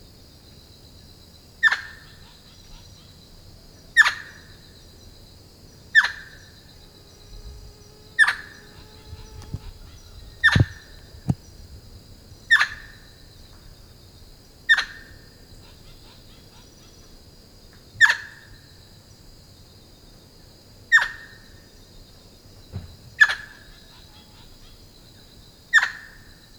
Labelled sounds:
Little Friarbird (Philemon citreogularis)
- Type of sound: call